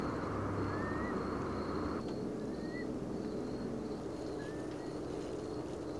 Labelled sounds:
Eurasian Curlew (Numenius arquata)
- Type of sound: nocturnal flight call
- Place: Ambazac, Haute-Vienne, Nouvelle-Aquitaine, France
- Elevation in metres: 400
- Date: 2020-06-16 00:00